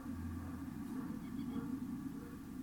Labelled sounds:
Common Moorhen (Gallinula chloropus)
- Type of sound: nocturnal flight call
- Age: adult
- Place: Ireland (near Waterford), Kilkenny, County Kilkenny, Ireland
- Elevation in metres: 40
- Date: 2020-05-23 23:12